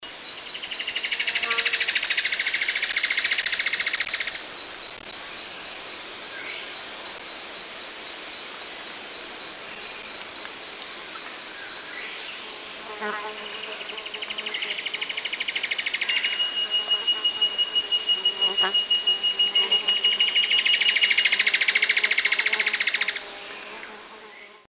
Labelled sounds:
Alagoas Foliage-gleaner (Philydor novaesi)
- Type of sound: song
- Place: Jaqueira Private Reserve, State of Pernambuco, Brazil
- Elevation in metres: 700
- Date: 2004-03-23 07:45
- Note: Humid forest. After playback